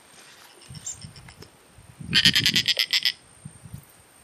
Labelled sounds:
Snail Kite (Rostrhamus sociabilis)
- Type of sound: song
- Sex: female
- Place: Miranda, Mato Grosso do Sul, Brazil
- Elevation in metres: 130
- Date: 2019-03-04 15:39